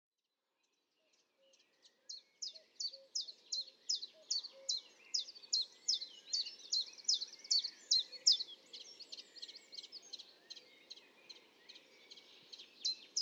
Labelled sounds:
Common Chiffchaff (Phylloscopus collybita)
- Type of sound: song
- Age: adult
- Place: Arrondissement de Rennes (near Paimpont), Ille-et-Vilaine, Bretagne, bosquet de la Roncière, France
- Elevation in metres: 170
- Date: 2023-05-21 06:22
- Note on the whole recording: This little wood was razed in November 2023 to increase corn production. This recording concerns the sounds of the last population of these protected species, sacrificed to intensive agriculture without any reaction from French institutions. Ce boisement a été rasé en novembre 2023 pour augmenté une production de maïs. Cet enregistrement concerne les sons de la dernière population de ces espèces protégées, sacrifiées à l'agriculture intensive sans aucune réaction des institutions françaises